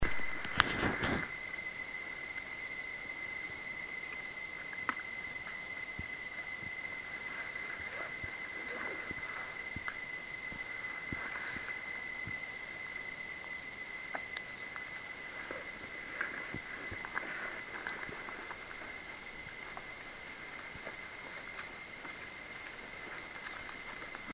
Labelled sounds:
Tyrian Metaltail (Metallura tyrianthina)
- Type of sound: song
- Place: Laguna Las Coloradas, Gachantivá, Boyacá, Colombia
- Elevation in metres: 2400
- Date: 2017-09-08 06:25